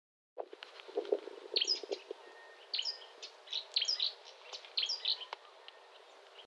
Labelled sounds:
Singing Cisticola (Cisticola cantans)
- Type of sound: song
- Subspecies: pictipennis
- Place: Chepchoina, Endebess, Trans-Nzoia County, Kenya
- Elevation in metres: 2000
- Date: 2020-02-26 17:00